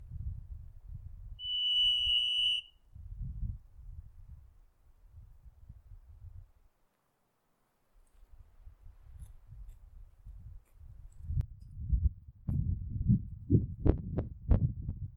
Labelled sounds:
Varied Thrush (Ixoreus naevius)
- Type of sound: song
- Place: Anchorage, Anchorage, Alaska, United States
- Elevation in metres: 650
- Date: 2017-05-27 15:30